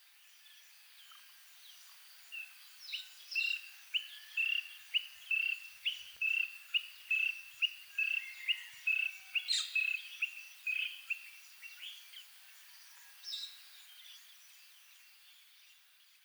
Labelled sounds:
Greater Honeyguide (Indicator indicator)
- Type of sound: song
- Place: Toubacouta (mangrove), Fatick, Senegal
- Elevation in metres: 0
- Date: 2017-06-19 06:45
- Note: Singing shortly after sunrise